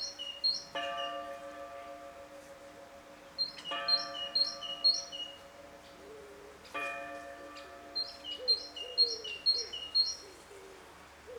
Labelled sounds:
Great Tit (Parus major)
- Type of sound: song